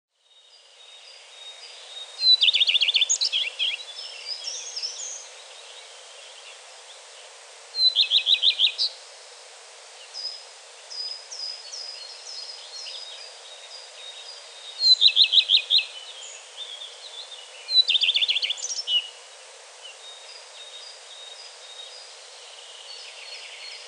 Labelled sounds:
Common Redstart (Phoenicurus phoenicurus)
- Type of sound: song
- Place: Leenderbos, Netherlands
- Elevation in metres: 0